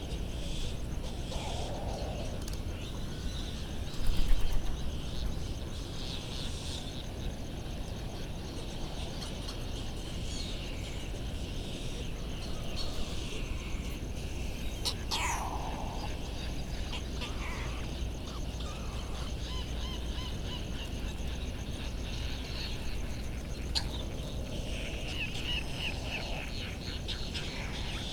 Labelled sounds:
Bonin Petrel (Pterodroma hypoleuca)